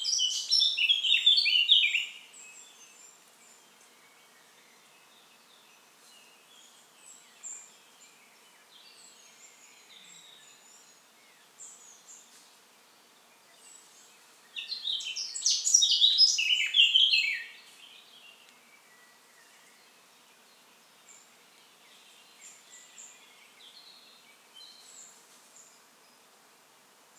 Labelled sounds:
Eurasian Blackcap (Sylvia atricapilla)
- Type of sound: song